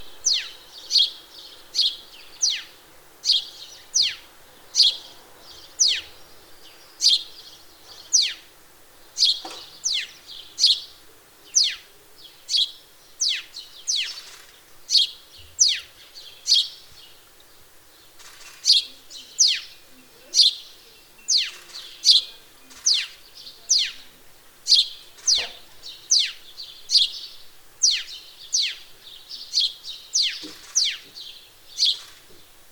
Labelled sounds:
Italian Sparrow (Passer italiae)
- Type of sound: call
- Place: VILLAR D'ARENE - Les Agneaux (near Villar-d'Arène), Hautes-Alpes, Provence-Alpes-Côte d'Azur, France
- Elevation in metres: 1600
- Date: 2007-05-20 14:00